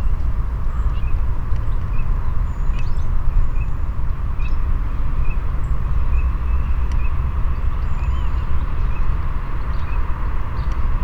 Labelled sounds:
Eurasian Teal (Anas crecca)
- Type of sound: call
- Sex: male
- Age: adult
- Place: Canoe Club (near Stacumny Lane), Kildare, County Kildare, Ireland
- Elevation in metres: 40
- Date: 2022-11-29 15:00